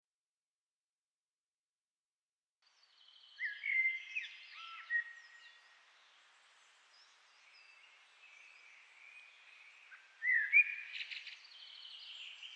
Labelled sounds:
Common Blackbird (Turdus merula)
- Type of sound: song
- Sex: male
- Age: adult
- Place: Hagenheimer Wald, Hofstetten, near Landsberg/Lech, Oberbayern, Bayern, Germany
- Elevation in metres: 700
- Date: 2008-05-03 07:42
- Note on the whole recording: Very interesting song. This special whistle motives a Blackbird only sang one spring long. Sitting high above on the top of a big spruce its voice was far reaching, filling the air around